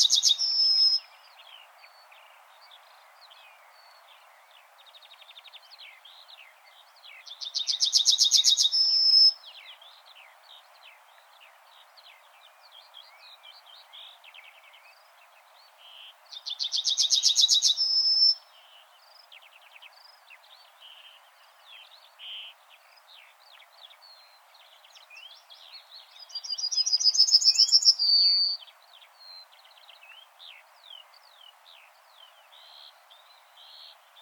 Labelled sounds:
Yellowhammer (Emberiza citrinella)
- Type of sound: song